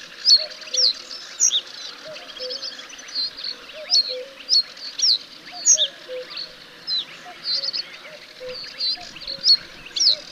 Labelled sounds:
Common Reed Bunting (Emberiza schoeniclus)